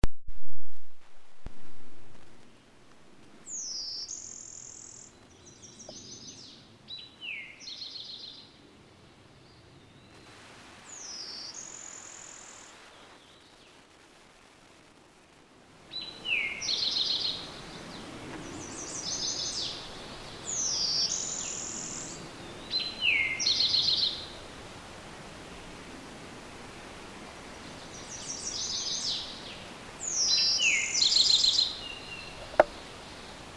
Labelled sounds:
Blue-winged Warbler (Vermivora cyanoptera)
- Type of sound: song
- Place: Trail Wood Sanctuary, Hampton, Windham County, Connecticut, United States
- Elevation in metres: 150
- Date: 2017-05-20 11:00